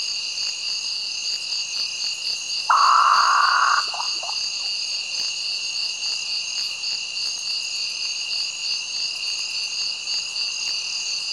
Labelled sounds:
Northern Potoo (Nyctibius jamaicensis)
- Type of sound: song
- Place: La Pesca area, Tamaulipas, Mexico
- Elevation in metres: 0
- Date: 2000-06-09 17:00
- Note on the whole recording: ID certainty 100%. (Archiv. tape 105 side B track 7 seq. D)